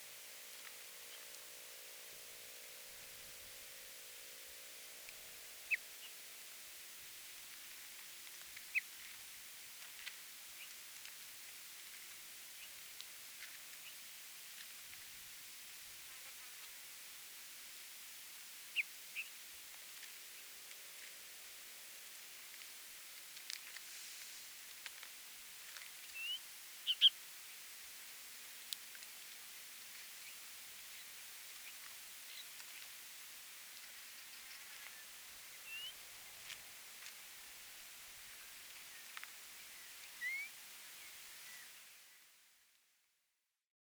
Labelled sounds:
Bar-tailed Lark (Ammomanes cinctura)
- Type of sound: call